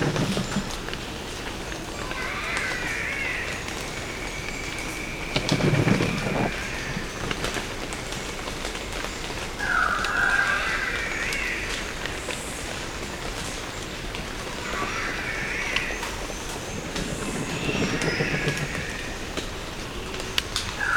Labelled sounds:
Topknot Pigeon (Lopholaimus antarcticus)
- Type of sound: song